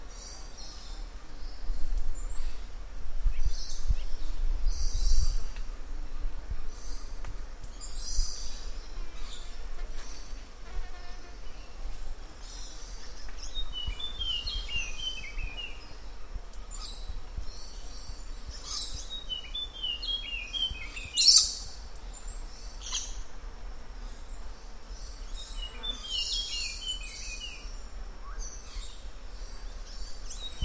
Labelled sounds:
Sunset Lorikeet (Trichoglossus forsteni)
- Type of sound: flight call
- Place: Tambora, Bima, Nusa Tenggara Barat, Indonesia
- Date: 2008-09-02 09:00